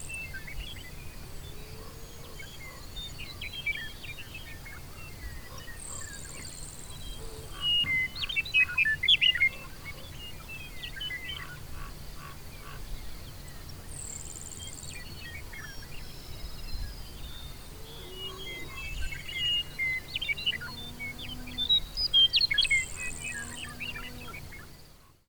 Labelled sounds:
Grasshopper Sparrow (Ammodramus savannarum)
- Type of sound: song